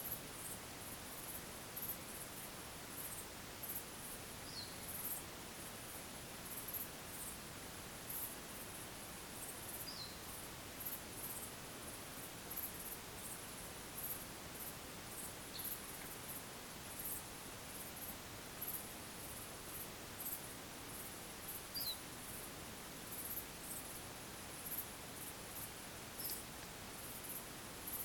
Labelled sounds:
Ortolan Bunting (Emberiza hortulana)
- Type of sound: nocturnal flight call
- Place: Chamoux, Yonne, Bourgogne-Franche-Comté, France
- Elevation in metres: 200
- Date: 2020-09-04 03:33